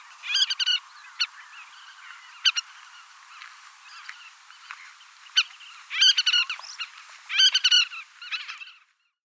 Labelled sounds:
Collared Pratincole (Glareola pratincola)
- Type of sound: flight call
- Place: Punta Entinas-Sabinar, Almería, Andalucía, Spain
- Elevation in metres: 10
- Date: 2017-04-05 09:45